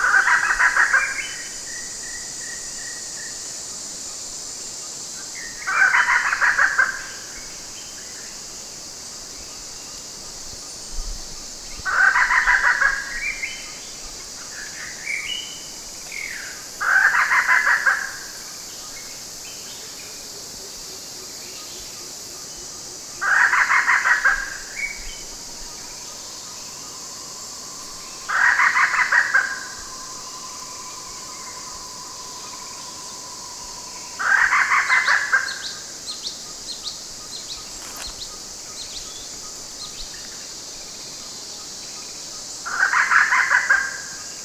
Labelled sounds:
Germain's Peacock-Pheasant (Polyplectron germaini)
- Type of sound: call